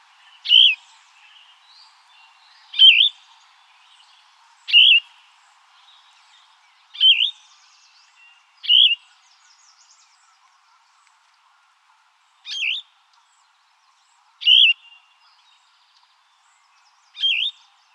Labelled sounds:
Yellow-throated Vireo (Vireo flavifrons)
- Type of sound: song
- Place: Kettle Moraine State Park, South Unit, Waukesha Co., Wisconsin, United States
- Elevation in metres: 270
- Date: 2010-05-16 08:00